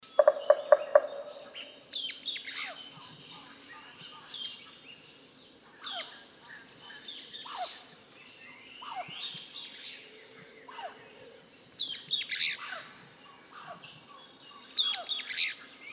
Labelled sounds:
Pale-billed Woodpecker (Campephilus guatemalensis)
- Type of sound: drumming
- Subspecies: nelsoni
- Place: Tecuitata (pueblo), Nayarit, Mexico
- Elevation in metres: 400
- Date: 2019-04-28 06:55
- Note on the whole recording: interval altered at 0:37; not seen (species seen in the area, but not witnessed drumming)